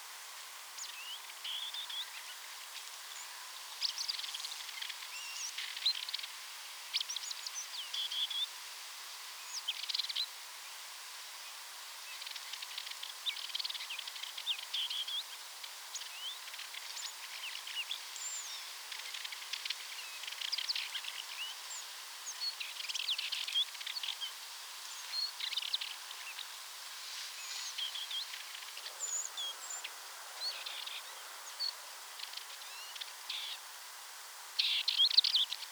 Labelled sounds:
Dartford Warbler (Curruca undata)